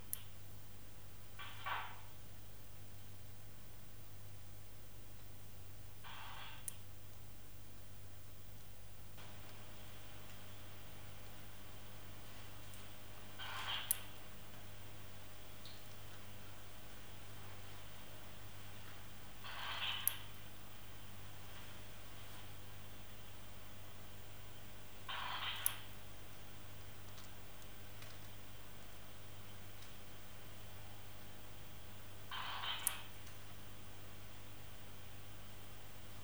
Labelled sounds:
Arnobia ocellata
- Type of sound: calling song